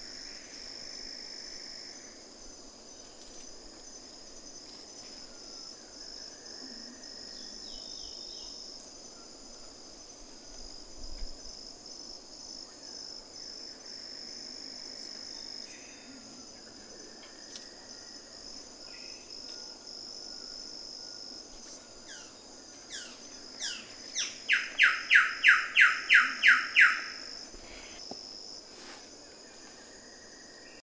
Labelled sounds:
Wilson's Bird-of-paradise (Diphyllodes respublica)
- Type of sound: song